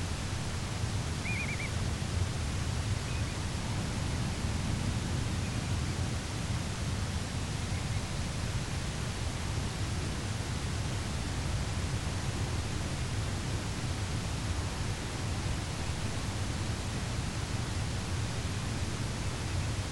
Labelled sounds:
Eurasian Whimbrel (Numenius phaeopus)
- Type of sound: nocturnal flight call